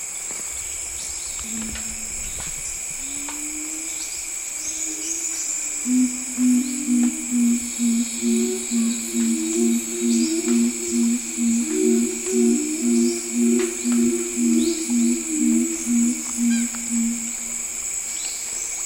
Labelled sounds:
Goliath Coucal (Centropus goliath)